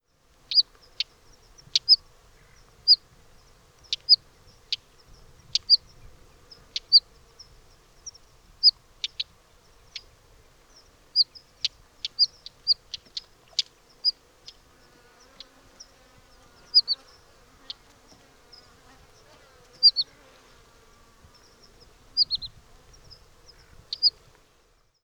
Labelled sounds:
Northern Wheatear (Oenanthe oenanthe)
- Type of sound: alarm call, call
- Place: Särvvålen, Storsjö, Härjedalen, Sweden
- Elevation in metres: 900
- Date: 2020-07-16 20:11
- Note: Recorded: General observations: Alpine moor with some bogs. Adult male alarming from the ground. Two juveniles sitting on a nearby stone. Other distinguishable species: Sound classification and rendering: NatureGuides, 2020, Birds of Western Palearctic, AppStore Recording equipment: Dodotronic Hi-sound Stereo AOL Parabolic Microphone, Olympus LS-P4 Recorder